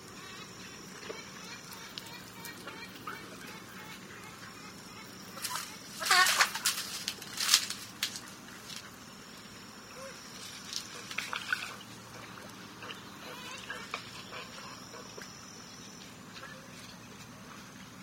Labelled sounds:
Western Swamphen (Porphyrio porphyrio)
- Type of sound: call
- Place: Delta de l'Ebre, El Montsià, Catalunya, Spain
- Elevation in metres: 0
- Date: 2021-10-11 13:00